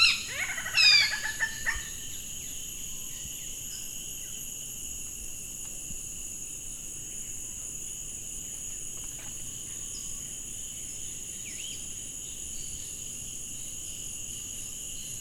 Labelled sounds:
Micronesian Megapode (Megapodius laperouse)
- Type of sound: song